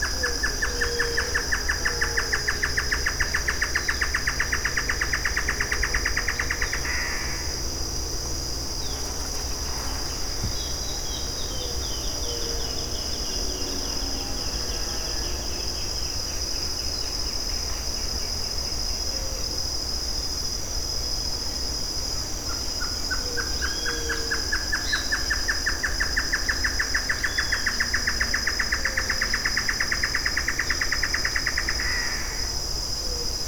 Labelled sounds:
Great Antshrike (Taraba major)
- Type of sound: song